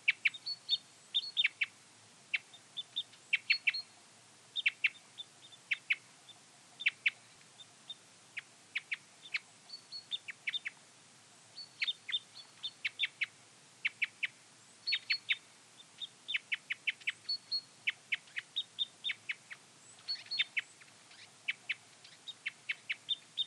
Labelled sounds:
Parrot Crossbill (Loxia pytyopsittacus)